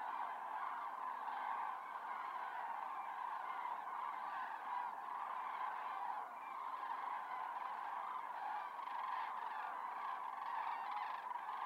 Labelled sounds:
Common Crane (Grus grus)